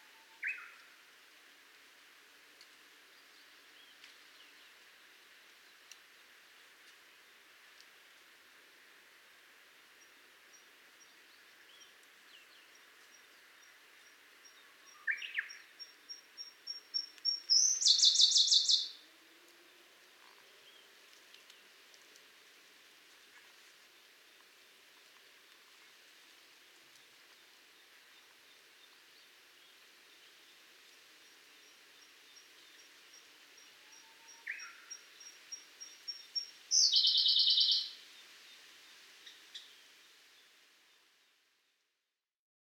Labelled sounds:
Siberian Blue Robin (Larvivora cyane)
- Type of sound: song